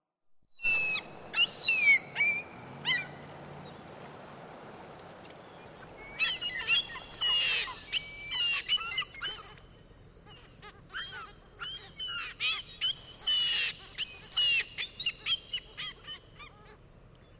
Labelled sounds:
Common Gull (Larus canus)
- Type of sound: call, flight call
- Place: Harrison Hot Springs, Fraser Valley, British Columbia, Canada
- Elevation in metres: 10
- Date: 1992-03-22 07:00